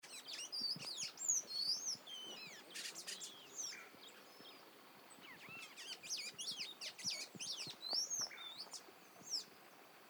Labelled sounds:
Sayaca Tanager (Thraupis sayaca)
- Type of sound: call
- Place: Alto Paraiso, Goias, Brazil
- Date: 2013-09-17 8:10